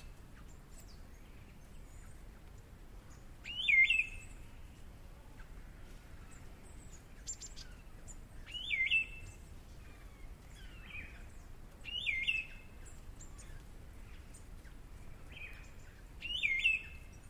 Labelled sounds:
Chestnut-crowned Laughingthrush (Trochalopteron erythrocephalum)